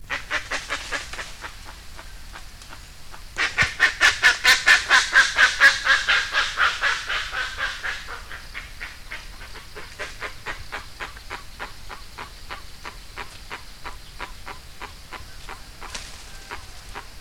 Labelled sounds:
Rusty-margined Guan (Penelope superciliaris)
- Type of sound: call
- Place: Carmo road, Rio de Janeiro, Brazil
- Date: 2004-07-28 11:00
- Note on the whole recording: ID certainty 70%. (Archiv. tape 325 side B track 27 seq. A)